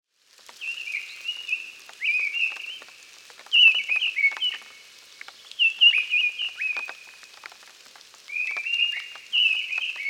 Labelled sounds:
Mistle Thrush (Turdus viscivorus)
- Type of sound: song
- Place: Gmina Susiec (near Oseredek), Tomaszów Lubelski County, Lublin Voivodeship, Poland
- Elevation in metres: 260
- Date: 2023-04-09 11:30